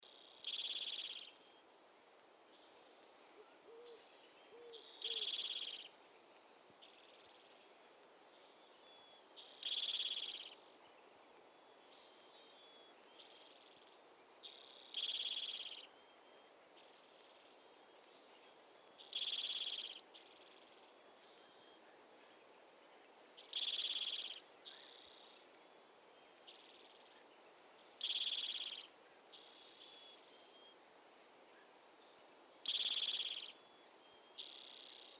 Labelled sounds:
Spotted Towhee (Pipilo maculatus)
- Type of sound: song
- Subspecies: megalonyx
- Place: Santa Ana River Valley, San Bernardino Mountains, United States
- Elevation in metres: 1800
- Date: 2001-06-03 05:15